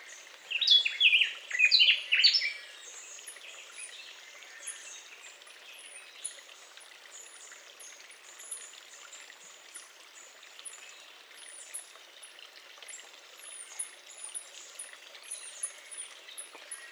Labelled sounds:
Grey-breasted Wood Wren (Henicorhina leucophrys)
- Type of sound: song